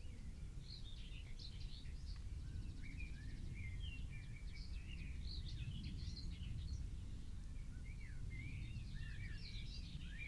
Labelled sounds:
Common Blackbird (Turdus merula)